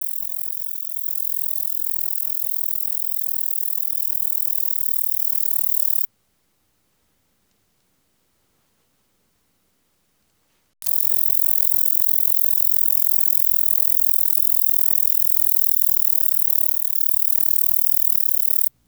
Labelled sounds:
Roesel’s Bush-cricket (Roeseliana roeselii)
- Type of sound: calling song
- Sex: male
- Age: adult
- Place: Susteren, near IJzerenbos, Netherlands
- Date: 1992-09-22
- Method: studio recording